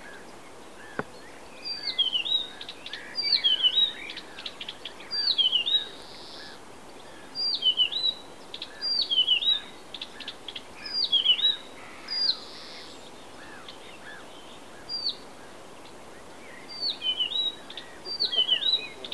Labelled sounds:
Blyth's Reed Warbler (Acrocephalus dumetorum)